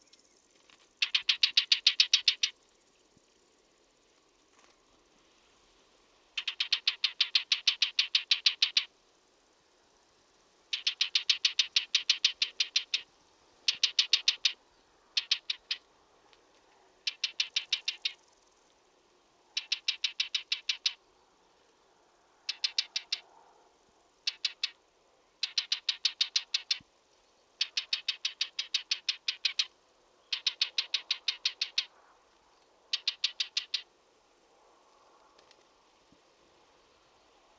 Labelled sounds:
Barred Warbler (Curruca nisoria)